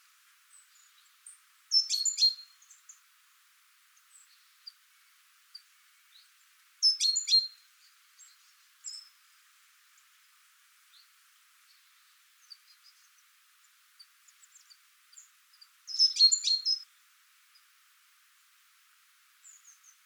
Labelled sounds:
Great Tit (Parus major)
- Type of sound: call